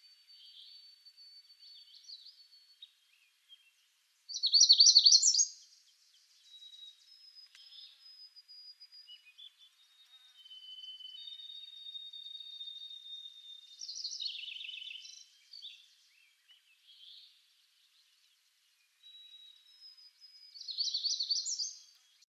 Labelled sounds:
Magnolia Warbler (Setophaga magnolia)
- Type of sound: song